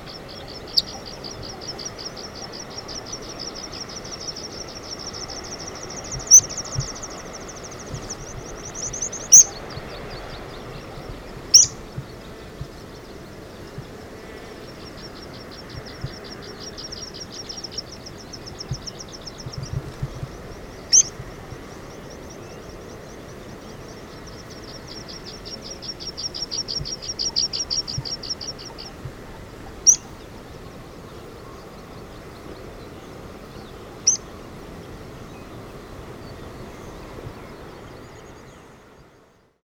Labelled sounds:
Water Pipit (Anthus spinoletta)
- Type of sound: call